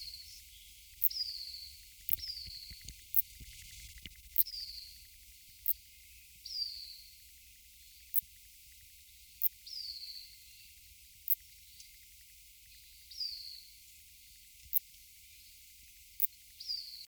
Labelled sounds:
Mediterranean Katydid (Phaneroptera nana)
- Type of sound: calling song
- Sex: male
- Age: adult
- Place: Barcelona, Riera Martes westl. Vic, Spain
- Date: 1979-09-11
- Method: studio recording
- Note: Filename: pnna7901.wav; tape no.: U14r